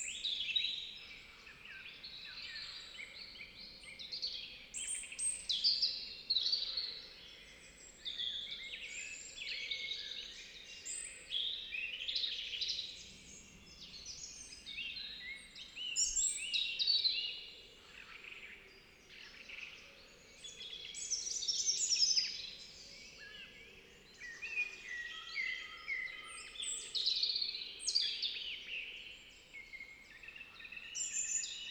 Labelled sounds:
European Robin (Erithacus rubecula)
- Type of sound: song